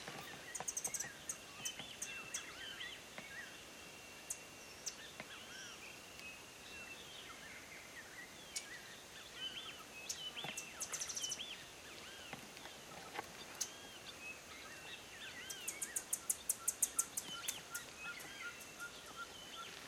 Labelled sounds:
Hooded Tanager (Nemosia pileata)
- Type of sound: call, song
- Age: adult
- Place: Foz do rio Sucupira, Porto Franco, Maranhão, Brazil
- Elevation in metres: 140
- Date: 2022-12-06 10:08
- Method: in the hand